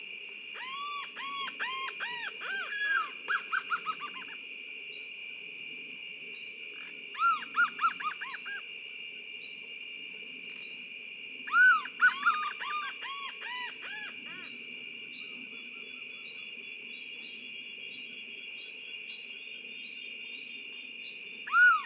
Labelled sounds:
Moluccan Owlet-nightjar (Aegotheles crinifrons)
- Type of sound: call
- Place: Foli, Halmahera, Indonesia
- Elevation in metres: 120
- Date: 2017-07-07 20:00